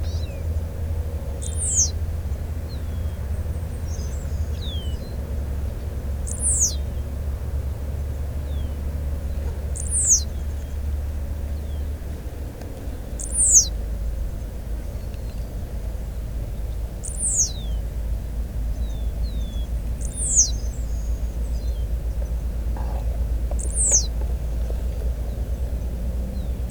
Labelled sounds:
Blue-black Grassquit (Volatinia jacarina)
- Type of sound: song
- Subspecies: splendens
- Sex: male
- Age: adult
- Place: Tláhuac, Mexico City, Mexico
- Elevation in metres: 2200
- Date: 2020-09-02 07:30